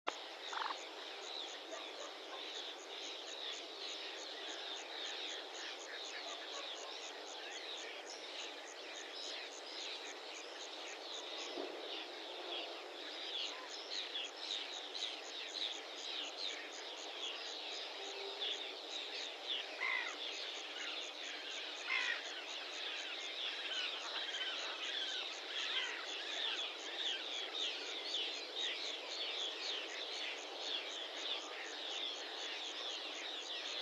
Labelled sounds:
Whiskered Tern (Chlidonias hybrida)
- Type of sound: alarm call, begging call, call
- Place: brazo del este, sevilla, andalucía, Spain
- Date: 2015-08-01